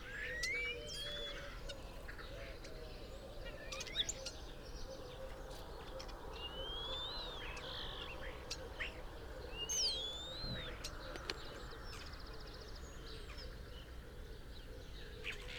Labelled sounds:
Common Starling (Sturnus vulgaris)